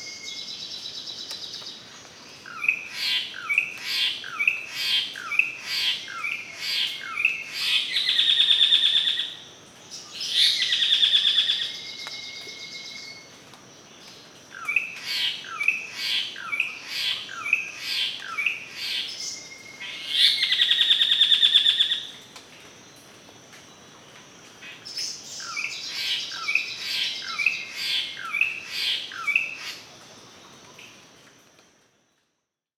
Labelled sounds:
Shining Flycatcher (Myiagra alecto)
- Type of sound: song